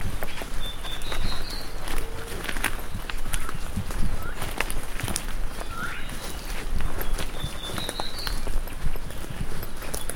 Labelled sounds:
Grey-and-gold Warbler (Myiothlypis fraseri)
- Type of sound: song
- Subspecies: fraseri
- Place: Reserva Jorupe, tralls north of Urraca Lodge, Macara, Loja, Ecuador
- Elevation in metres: 700
- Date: 2020-02-09 08:40